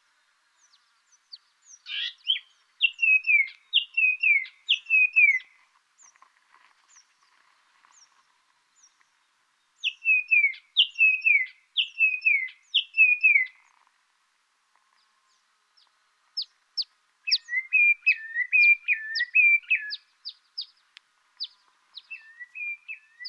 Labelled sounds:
Grey Tit (Melaniparus afer)